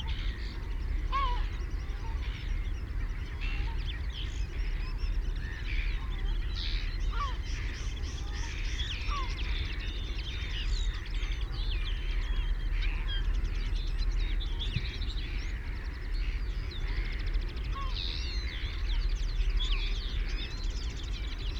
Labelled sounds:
Common Linnet (Linaria cannabina)